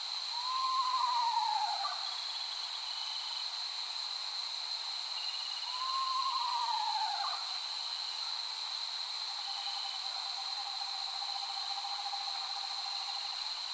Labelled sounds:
Eastern Screech Owl (Megascops asio)
- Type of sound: song